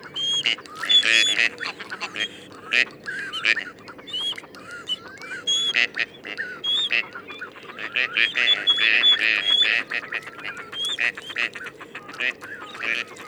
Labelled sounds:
Gadwall (Mareca strepera)